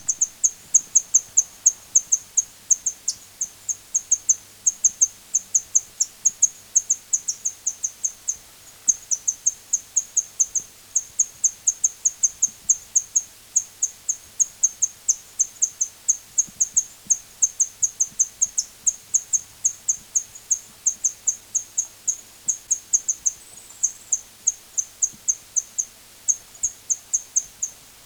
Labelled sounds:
Buff-barred Warbler (Phylloscopus pulcher)
- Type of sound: call
- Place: Godawari, Lalitpur, Bagmati Province, Nepal
- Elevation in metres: 2500
- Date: 1986-12-28 11:00
- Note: One in bushes along road at forest edge at 2500m